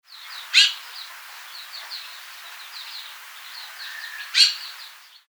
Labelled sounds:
Austral Thrush (Turdus falcklandii)
- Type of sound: song
- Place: Chos Malal, Neuquen, Argentina